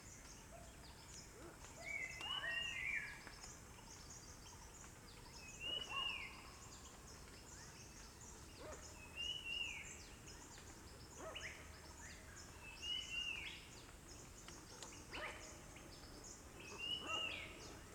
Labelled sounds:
Puff-throated Babbler (Pellorneum ruficeps)
- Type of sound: song
- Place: Thma Doun Pov (near Khum Thma Doun Pov), Thma Bang, Koh Kong Province, Cambodia
- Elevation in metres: 110
- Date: 2019-04-09 06:15